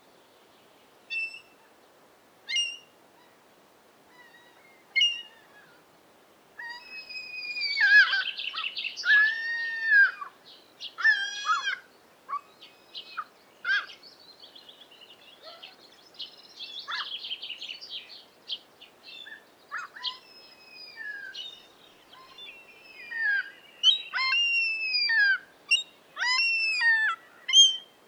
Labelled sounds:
Common Gull (Larus canus)
- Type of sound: call